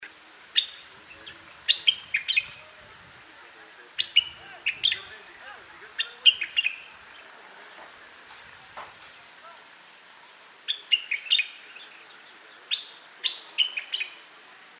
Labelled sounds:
Common Bulbul (Pycnonotus barbatus)
- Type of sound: song
- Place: Marigha, Asni, Marrakech, Morocco
- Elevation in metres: 950
- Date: 2016-09-26 16:00